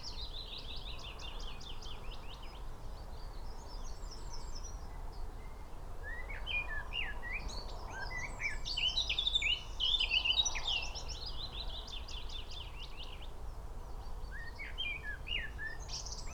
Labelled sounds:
Eurasian Blackcap (Sylvia atricapilla)
- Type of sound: song